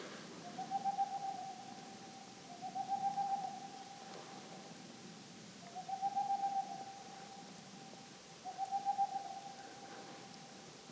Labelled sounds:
Boreal Owl (Aegolius funereus)
- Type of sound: song
- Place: Nanchez, Jura, Bourgogne-Franche-Comté, France
- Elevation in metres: 1000
- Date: 2021-03-24 20:00